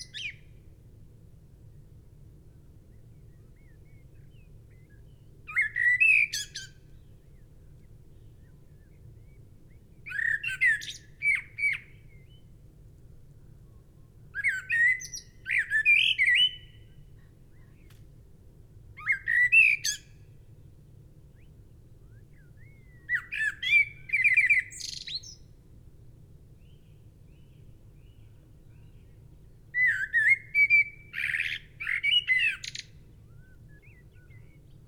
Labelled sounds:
Common Blackbird (Turdus merula)
- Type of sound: song